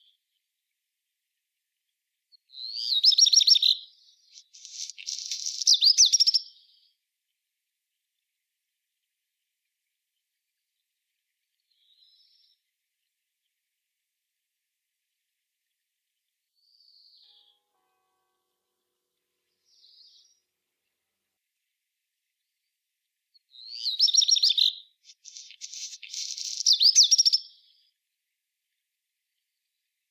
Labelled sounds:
Black Redstart (Phoenicurus ochruros)
- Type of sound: song